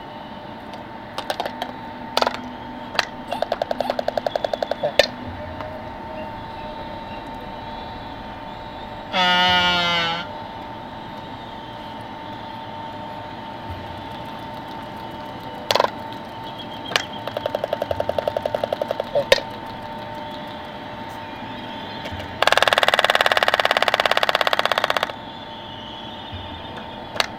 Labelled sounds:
Laysan Albatross (Phoebastria immutabilis)